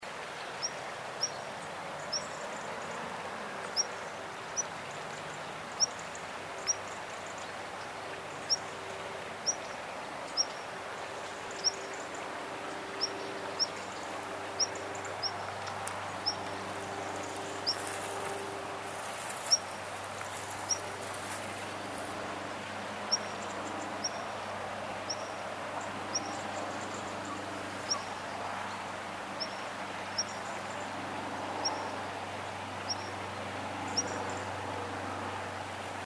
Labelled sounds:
Black Redstart (Phoenicurus ochruros)
- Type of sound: call
- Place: Esparreguera, Baix Llobregat, Catalunya, Spain
- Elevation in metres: 240
- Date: 2019-12-07 11:00
- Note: female or first winter. Tascam DR40+ME66